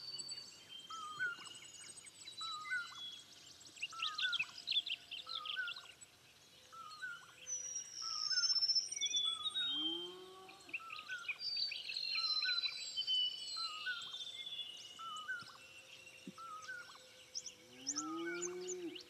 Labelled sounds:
Cassin's Sparrow (Peucaea cassinii)
- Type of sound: song